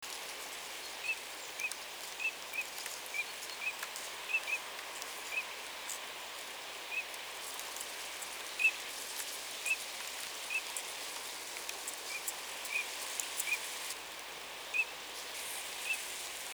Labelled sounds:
Eurasian Teal (Anas crecca)
- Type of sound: call
- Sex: male
- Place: Police, Województwo zachodniopomorskie, Poland
- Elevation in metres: 0
- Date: 2018-03-19 12:00